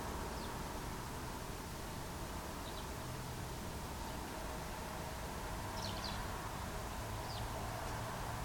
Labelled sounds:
Eurasian Skylark (Alauda arvensis)
- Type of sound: nocturnal flight call
- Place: Hasselt, Zwartewaterland, Overijssel, Netherlands
- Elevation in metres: 0
- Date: 2019-10-23 04:30